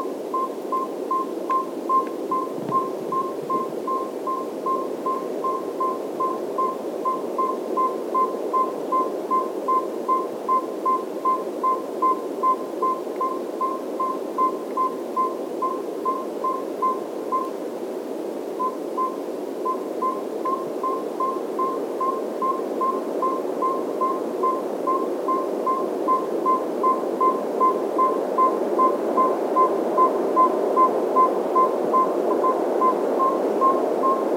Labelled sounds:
Northern Saw-whet Owl (Aegolius acadicus)